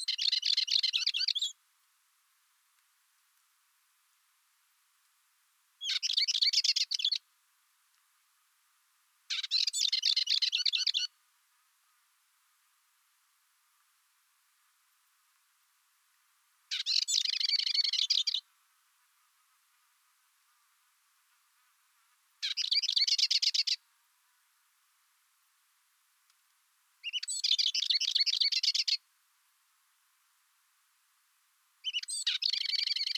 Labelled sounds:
Balearic Warbler (Curruca balearica)
- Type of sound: song